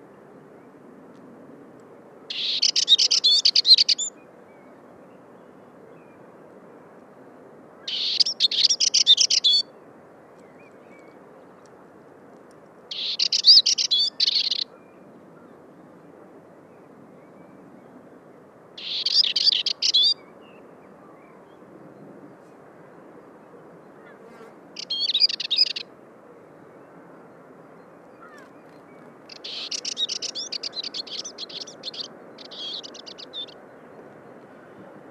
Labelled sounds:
Dartford Warbler (Curruca undata)
- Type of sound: song